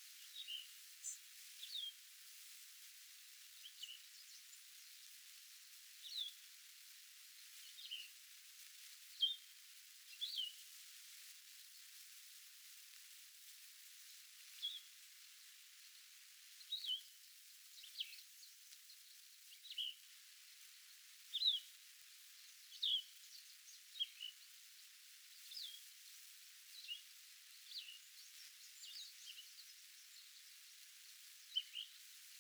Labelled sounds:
Cassin's Vireo (Vireo cassinii)
- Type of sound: song